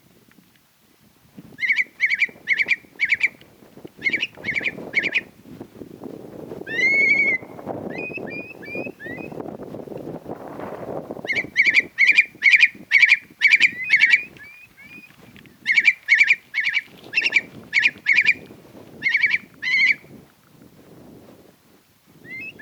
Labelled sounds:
Long-billed Curlew (Numenius americanus)
- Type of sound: call